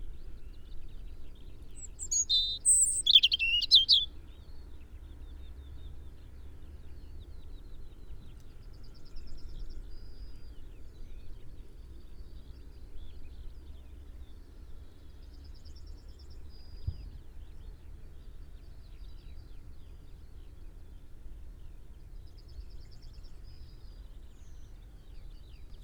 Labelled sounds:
European Robin (Erithacus rubecula)
- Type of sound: song